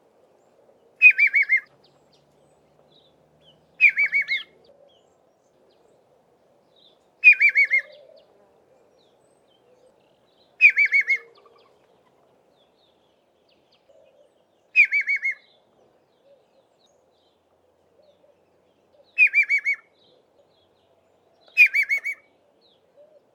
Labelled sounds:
Red-faced Mousebird (Urocolius indicus)
- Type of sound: song
- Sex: male
- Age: adult
- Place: Makana Local Municipality (near Kings Heights), Western District, Eastern Cape, South Africa
- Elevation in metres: 320
- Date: 2021-10-10 11:30
- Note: Bird singing from a small wooded valley in springtime on a warm calm morning